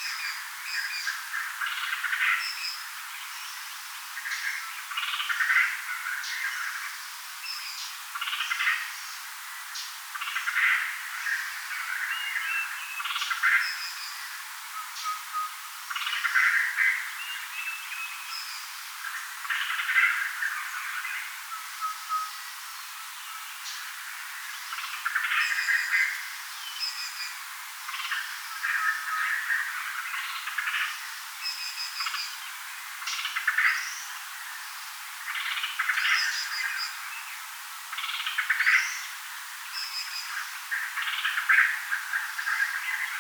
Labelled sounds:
Little Greenbul (Eurillas virens)
- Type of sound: call